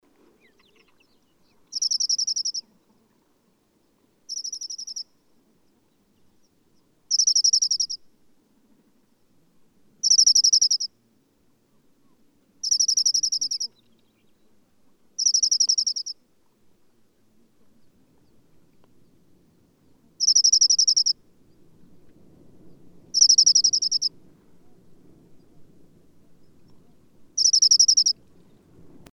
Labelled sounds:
Brown Accentor (Prunella fulvescens)
- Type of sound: call
- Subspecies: mongolica
- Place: Bayankhongorijn Khukh Nuur, Mongolia
- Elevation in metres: 2650
- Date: 2013-05-31 20:19